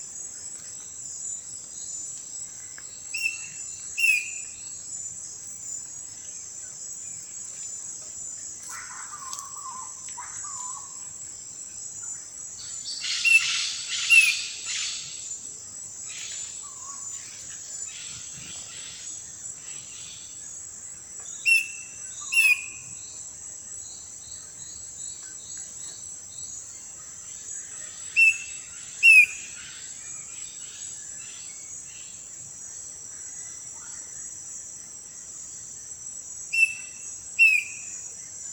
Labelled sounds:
Chestnut-backed Antbird (Poliocrania exsul)
- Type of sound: song